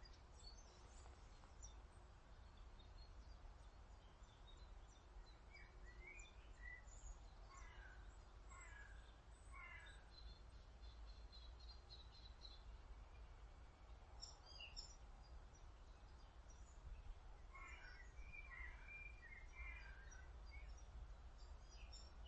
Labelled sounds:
Icterine Warbler (Hippolais icterina)
- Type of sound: song